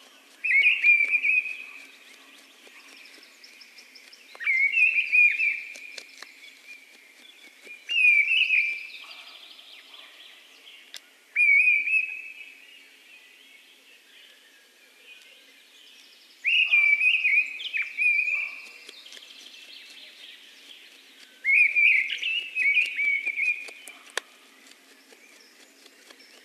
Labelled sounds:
Mistle Thrush (Turdus viscivorus)
- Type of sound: song